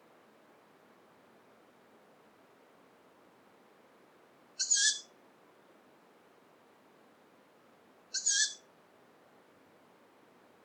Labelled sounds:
Tawny Owl (Strix aluco)
- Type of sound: begging call